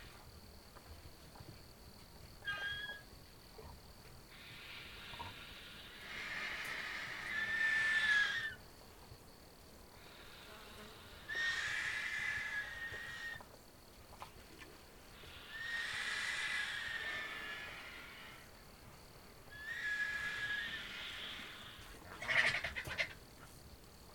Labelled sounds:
Griffon Vulture (Gyps fulvus)
- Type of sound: call